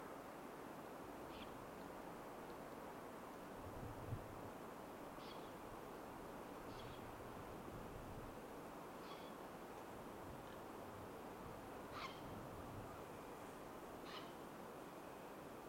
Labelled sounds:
Common Snipe (Gallinago gallinago)
- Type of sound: call, flight call, nocturnal flight call
- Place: Filey, North Yorkshire, England, United Kingdom
- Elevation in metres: 40
- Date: 2021-02-17 04:25